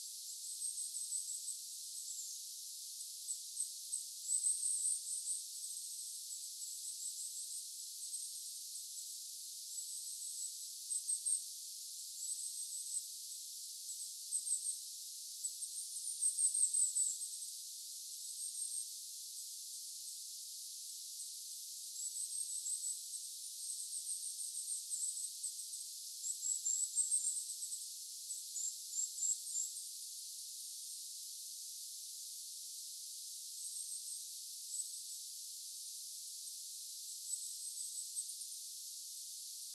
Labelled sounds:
Goldcrest (Regulus regulus)
- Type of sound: call